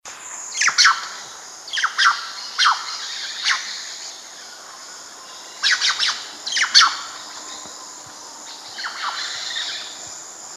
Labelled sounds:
Russet-backed Oropendola (Psarocolius angustifrons)
- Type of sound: call
- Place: Rio Chandless, Parque Estadual Chandless, Manoel Urbano, Acre, Brazil
- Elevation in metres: 180
- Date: 2008-02-26 9:20
- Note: DCB 612-4